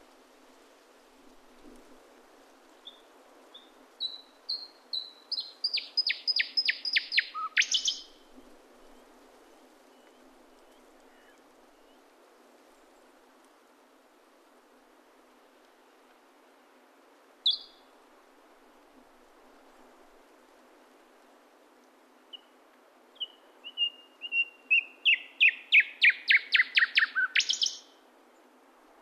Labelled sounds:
Noisy Scrubbird (Atrichornis clamosus)
- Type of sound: Song